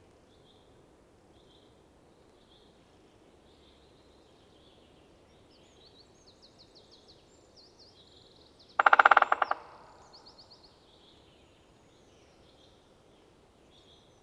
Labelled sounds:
Great Spotted Woodpecker (Dendrocopos major)
- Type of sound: drumming